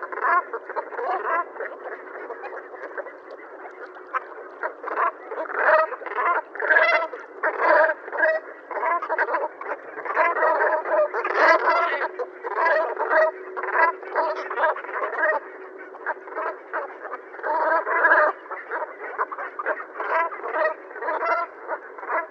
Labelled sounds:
Brant Goose (Branta bernicla)
- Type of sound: call